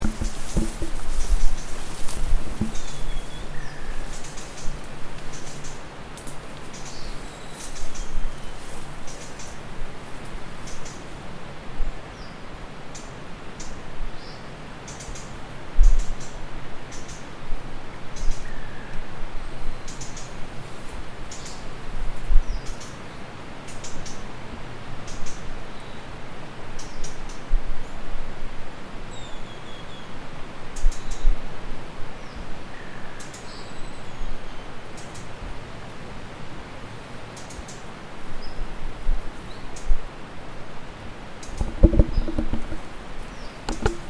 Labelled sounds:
Antioquia Wren (Thryophilus sernai)
- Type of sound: call
- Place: Liborina, Antioquia, Colombia
- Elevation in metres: 440
- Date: 2017-06-19 08:00
- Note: Single male heard on riparian vegetation adyacent to the Cauca river but in the interior of a small forest fragment of dry forest that remains in the place. Recording distance was 10 meters